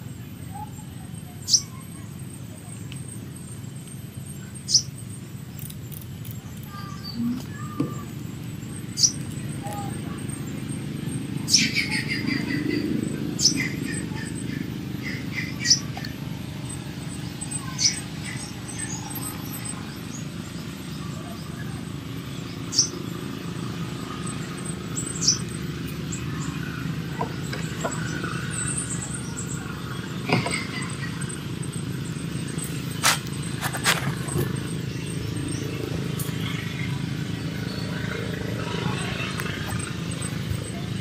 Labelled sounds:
Stork-billed Kingfisher (Pelargopsis capensis)
- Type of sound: call
- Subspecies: gigantea
- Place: Dinagat Island, Philippines
- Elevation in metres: 5
- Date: 2018-05-26 16:30